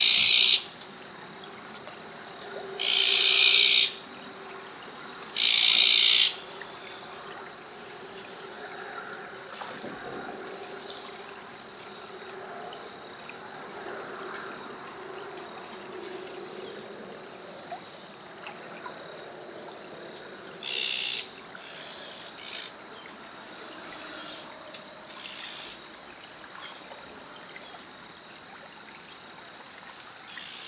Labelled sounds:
Iberian Magpie (Cyanopica cooki)
- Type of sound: call, flight call
- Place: Ribeira da Assêca - Ponte São Domingos, Tavira, Faro, Portugal
- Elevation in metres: 10
- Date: 2022-01-26 17:46